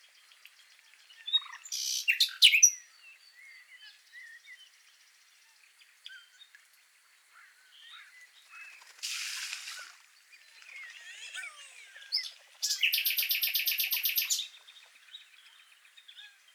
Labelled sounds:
Common Nightingale (Luscinia megarhynchos)
- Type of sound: song